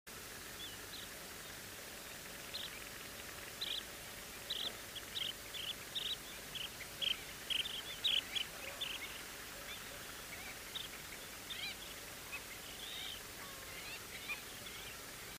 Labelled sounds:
Curlew Sandpiper (Calidris ferruginea)
- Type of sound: flight call
- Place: salinas de bonanza, sanlúcar de barrameda, cádiz, andalucía, Spain
- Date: 2016-08-07